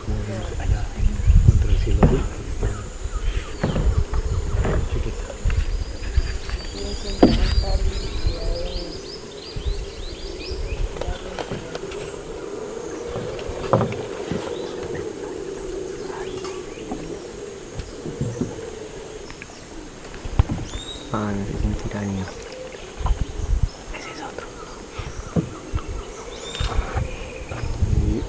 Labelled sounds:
Brown Jacamar (Brachygalba lugubris)
- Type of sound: song
- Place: San Jose de Guaviare - Departamento del Guaviare, Colombia
- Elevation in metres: 50
- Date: 2012-06-26 08:25